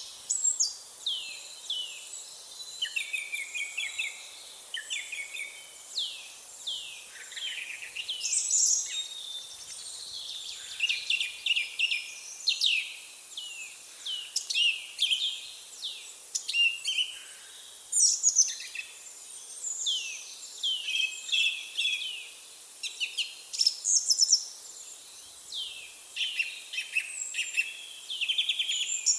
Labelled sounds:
Song Thrush (Turdus philomelos)
- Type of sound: song